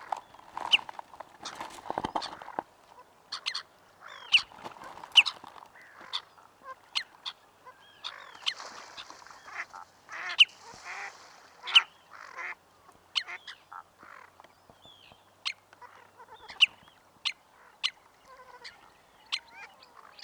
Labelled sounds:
Tufted Duck (Aythya fuligula)
- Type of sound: call, grunt
- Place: Reykhólar, Westfjords Region, Iceland
- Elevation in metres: 10
- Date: 2018-07-19 05:00